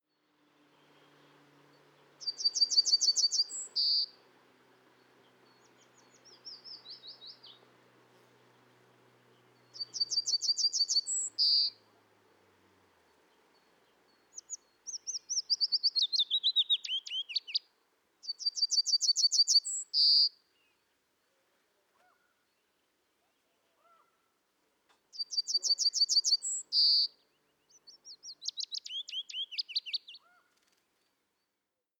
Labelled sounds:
Yellowhammer (Emberiza citrinella)
- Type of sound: song
- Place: Vendesund, Sømna, Nordland, Norway
- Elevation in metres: 0
- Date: 2021-06-05 18:35